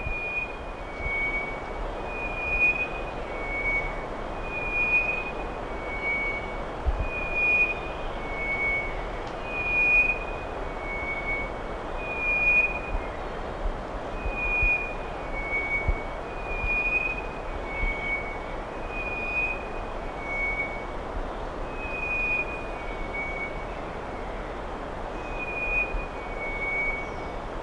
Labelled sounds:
Chestnut-breasted Wren (Cyphorhinus thoracicus)
- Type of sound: song